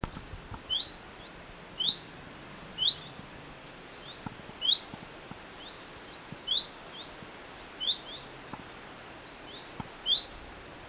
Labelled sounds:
Common Chiffchaff (Phylloscopus collybita)
- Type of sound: call
- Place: Seecamping Kelbra, Germany
- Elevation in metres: 160
- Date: 2019-08-24 12:40